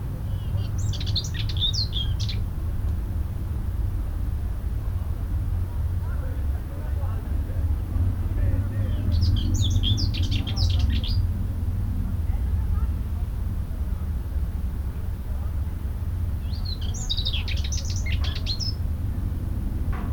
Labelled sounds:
Eastern Subalpine Warbler (Curruca cantillans)
- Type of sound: song
- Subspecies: cantillans
- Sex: male
- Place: Nago-torbole, Trentino, Trentino-Alto Adige, Italy
- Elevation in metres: 200
- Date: 2021-05-22 11:15